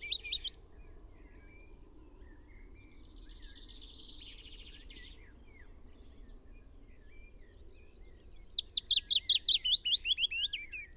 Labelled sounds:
Willow Warbler (Phylloscopus trochilus)
- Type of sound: song